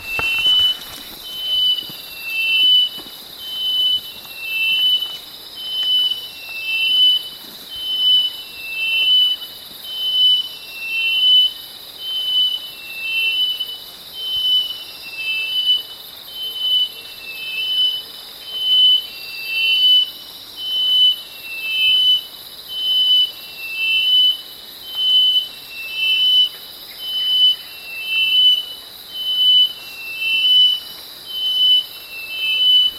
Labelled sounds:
Black-faced Rufous Warbler (Bathmocercus rufus)
- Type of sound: call
- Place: The Neck, Uganda
- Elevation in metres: 2300
- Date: 2013-02-18 00:00